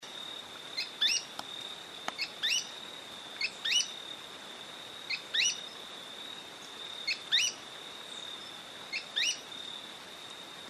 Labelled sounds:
Azara's Spinetail (Synallaxis azarae)
- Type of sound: song
- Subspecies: ochracea
- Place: Carretera El Cisne - Ambocas (Loja - Provincia de Loja), Ecuador
- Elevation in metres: 1500
- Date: 2010-12-28 09:30